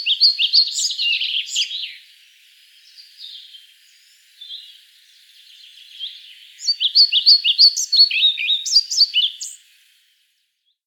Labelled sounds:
European Pied Flycatcher (Ficedula hypoleuca)
- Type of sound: song